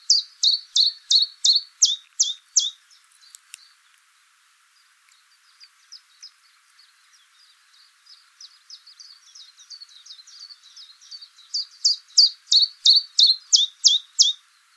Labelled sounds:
Common Chiffchaff (Phylloscopus collybita)
- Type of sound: song